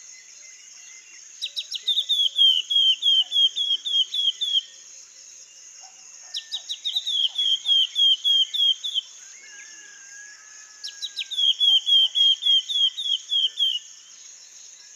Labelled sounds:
White-browed Scrub Robin (Cercotrichas leucophrys)
- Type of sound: song
- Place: Chisamba, Central Province, Zambia
- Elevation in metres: 1200
- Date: 2021-12-22